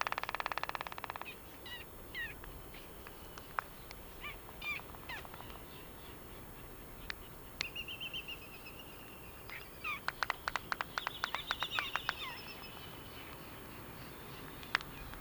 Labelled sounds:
Laysan Albatross (Phoebastria immutabilis)